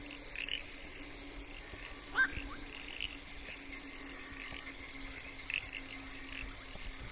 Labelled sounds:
Black-crowned Night Heron (Nycticorax nycticorax)
- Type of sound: flight call
- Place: Bruce-Miller Farm, Choma, Southern, Zambia
- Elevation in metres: 1200
- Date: 2014-01-09 17:30
- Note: Flight call of bird over dambo at dusk